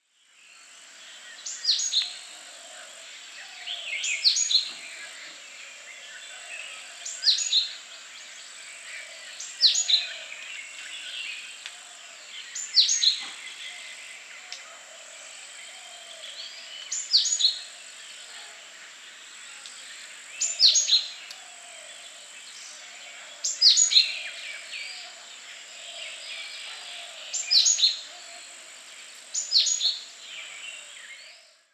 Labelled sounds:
Cinereous Tit (Parus cinereus)
- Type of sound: call
- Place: Chitwan (near Ratnanagar), Narayani, Central Region, Nepal
- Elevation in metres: 190
- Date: 2012-03-29 09:00